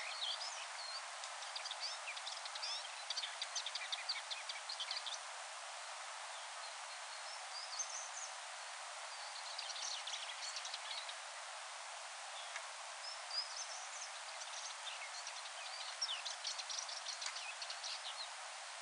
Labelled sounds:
Eastern Subalpine Warbler (Curruca cantillans)
- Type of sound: song